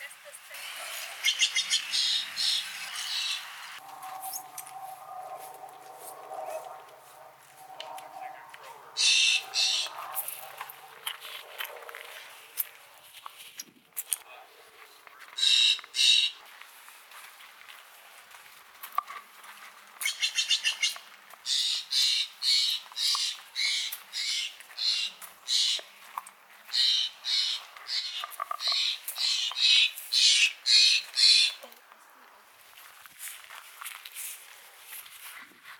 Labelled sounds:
Steller's Jay (Cyanocitta stelleri)
- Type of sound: call